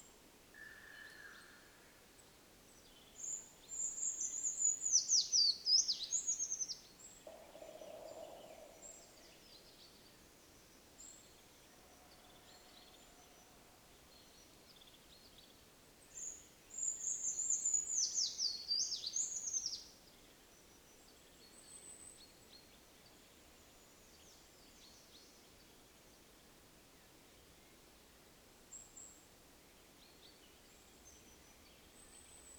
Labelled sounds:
Eurasian Treecreeper (Certhia familiaris)
- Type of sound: song